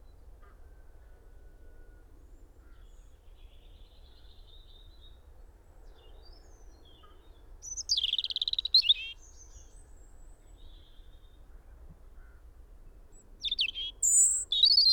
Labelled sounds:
European Robin (Erithacus rubecula)
- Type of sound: song